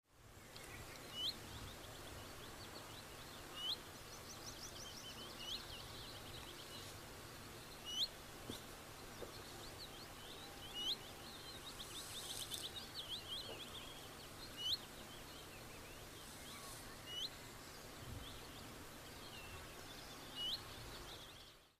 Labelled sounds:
Common Redstart (Phoenicurus phoenicurus)
- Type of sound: call
- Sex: male
- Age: adult
- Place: Holme Styes plantation, West Yorkshire, England, United Kingdom
- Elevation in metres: 320
- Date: 2006-06-07 11:30
- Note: Calls taken from video of an adult male carrying food